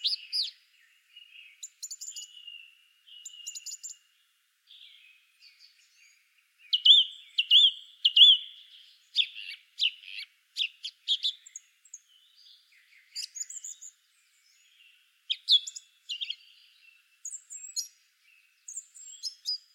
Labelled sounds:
Song Thrush (Turdus philomelos)
- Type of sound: song